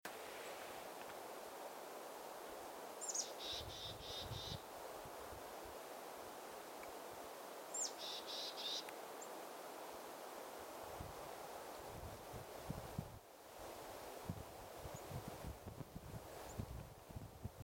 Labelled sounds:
Mountain Chickadee (Poecile gambeli)
- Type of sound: call
- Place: Lukachukai, Apache County, Arizona, United States
- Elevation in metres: 2400
- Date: 2018-01-01 10:30
- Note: High pass filter. Some wind in trees sound to filter out. Bird seen and recorded at 10 meters away. Pine spruce aspen forest, tight canyon with snow melt and creek running